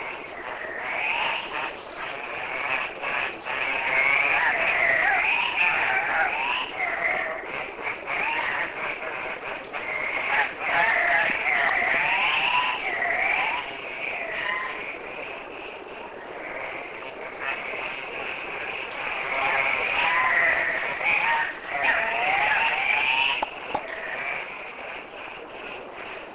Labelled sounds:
Andean Cock-of-the-rock (Rupicola peruvianus)
- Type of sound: song